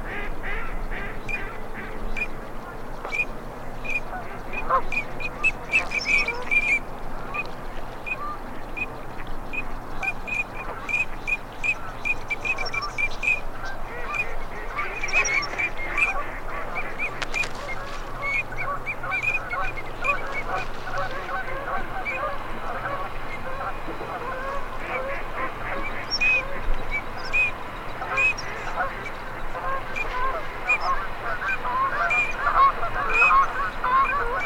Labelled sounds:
Green-winged Teal (Anas carolinensis)
- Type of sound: call